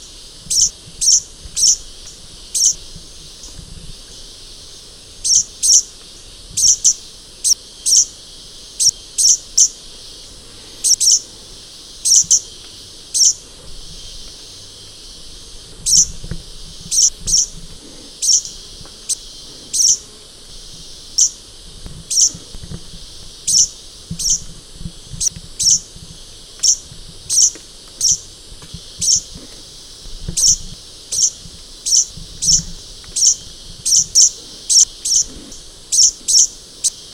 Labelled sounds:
Long-billed Hermit (Phaethornis longirostris)
- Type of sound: song